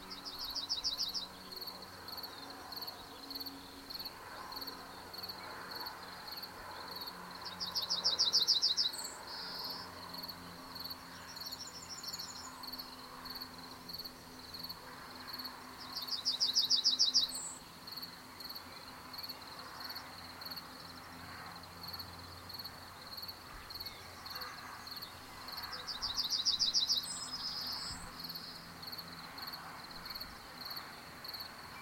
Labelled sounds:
Yellowhammer (Emberiza citrinella)
- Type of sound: song